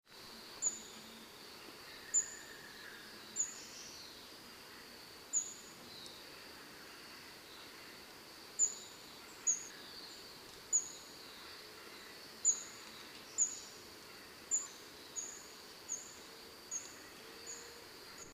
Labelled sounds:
Red-throated Parrotfinch (Erythrura psittacea)
- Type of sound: call
- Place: Les Grandes Fongeres, Farino, New Caledonia, France
- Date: 2009-07-03